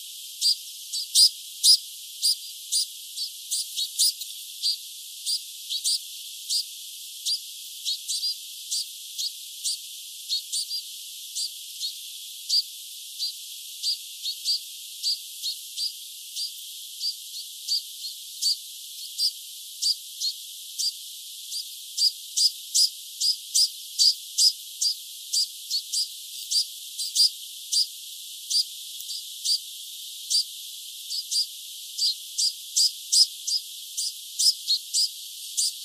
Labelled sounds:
White-winged Snowfinch (Montifringilla nivalis)
- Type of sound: begging call
- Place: Pyrénées National Park (near Bagnères-de-Bigorre), Hautes-Pyrénées, Midi-Pyrénées, France
- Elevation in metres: 2100
- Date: 2014-06-27 17:00